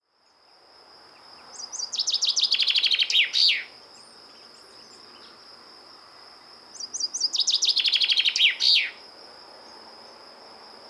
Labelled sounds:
Common Chaffinch (Fringilla coelebs)
- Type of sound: song
- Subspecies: coelebs
- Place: Gréolières, Alpes-Maritimes, Provence-Alpes-Côte d'Azur, France
- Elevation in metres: 1100
- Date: 2015-05-08 17:00